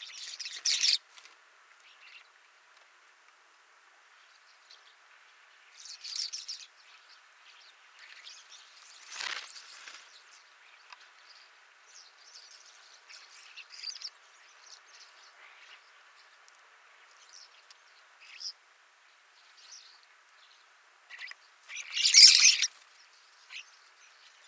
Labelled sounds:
Common Starling (Sturnus vulgaris)